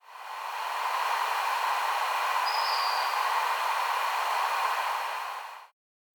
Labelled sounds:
Common Sandpiper (Actitis hypoleucos)
- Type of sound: nocturnal flight call
- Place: Stockholm, Stockholm Municipality, Stockholms län, Sweden
- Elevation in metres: 40
- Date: 2020-05-16 01:00